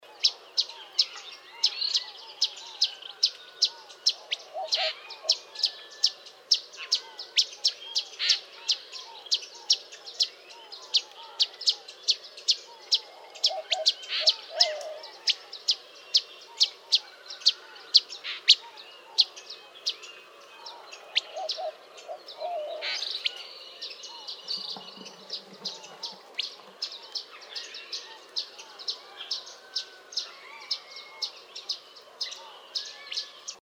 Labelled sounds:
Willow Flycatcher (Empidonax traillii)
- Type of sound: call
- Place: nr Puerto Arista, Chiapas, Mexico
- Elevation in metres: 10
- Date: 2015-03-30 08:56
- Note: in disturbed pasture area; different individual from recorded earlier; wintering bird